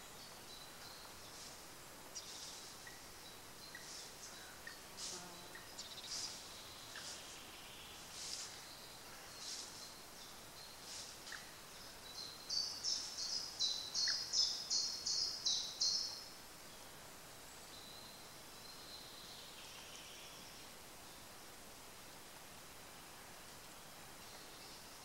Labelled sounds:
Black Woodpecker (Dryocopus martius)